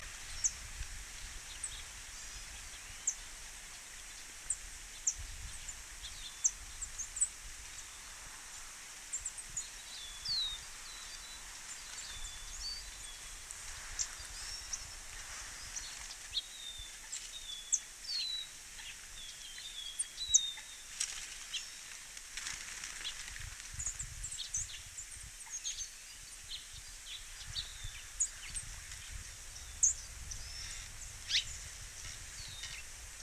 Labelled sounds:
Chipping Sparrow (Spizella passerina)
- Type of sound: call
- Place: Patagonia Lake State Park, AZ, United States
- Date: 2007-02-17 07:40
- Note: ID certainty 100%. (Archiv. tape 500 side A track 269 seq. A)